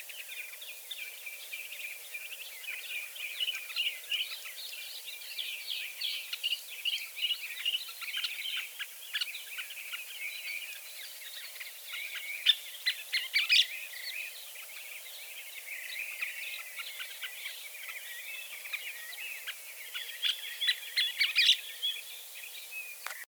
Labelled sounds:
Scissor-tailed Flycatcher (Tyrannus forficatus)
- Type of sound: song